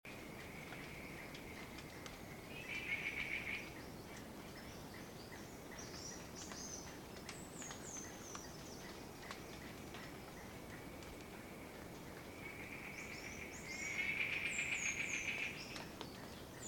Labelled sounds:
Hooded Mountain Tanager (Buthraupis montana)
- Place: Vereda Carrizal, Sisavita, Colombia
- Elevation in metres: 2400
- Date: 2002-03-20